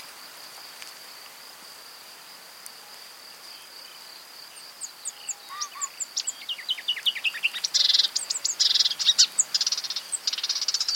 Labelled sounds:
Marsh Warbler (Acrocephalus palustris)
- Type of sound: song